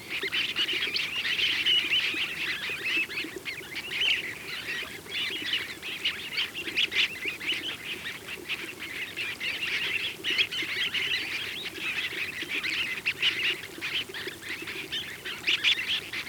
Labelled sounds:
Dunlin (Calidris alpina)
- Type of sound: call